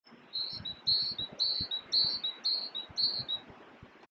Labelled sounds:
Great Tit (Parus major)
- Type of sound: song
- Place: Augio, Moesa, Graubünden, Switzerland
- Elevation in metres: 1000
- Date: 2017-06-02 13:30